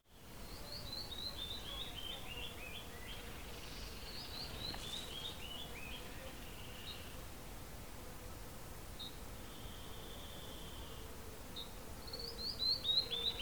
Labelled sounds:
Canyon Wren (Catherpes mexicanus)
- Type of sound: song
- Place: Picture Canyon, Baca County, Colorado, United States
- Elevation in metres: 1300
- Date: 2016-06-09 12:58
- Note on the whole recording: Singing from a rock wall